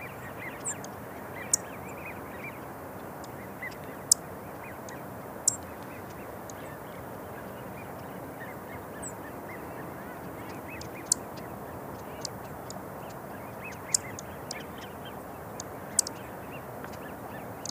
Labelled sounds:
Savannah Sparrow (Passerculus sandwichensis)
- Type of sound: call